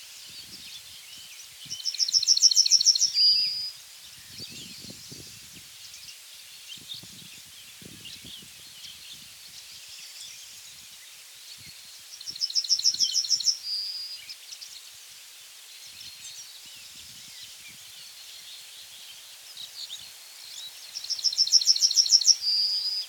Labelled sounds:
Yellowhammer (Emberiza citrinella)
- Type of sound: song
- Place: Dąbrowa, Gmina Świerczów, Opole Voivodeship, Poland
- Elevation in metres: 150
- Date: 2023-03-31 09:30